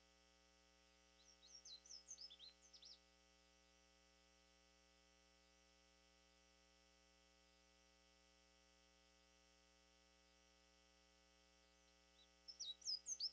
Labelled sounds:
Canada Warbler (Cardellina canadensis)
- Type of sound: song